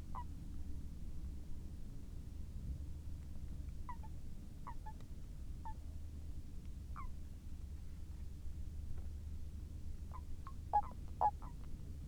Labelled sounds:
Common Toad (Bufo bufo)
- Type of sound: advertisement call